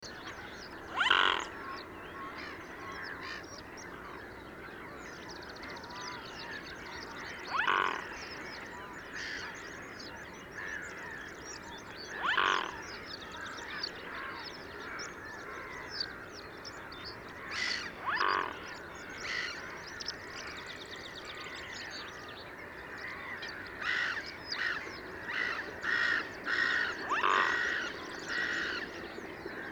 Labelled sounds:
Mute Swan (Cygnus olor)
- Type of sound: Call
- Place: Hornborgarsjön, Västergötland, Sweden
- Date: 2011-04-30 07:36